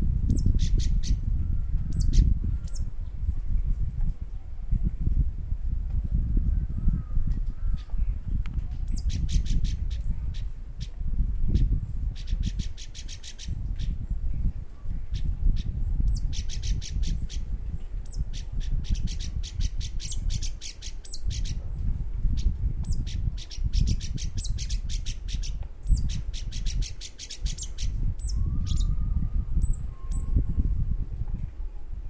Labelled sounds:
Streaked Laughingthrush (Trochalopteron lineatum)
- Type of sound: call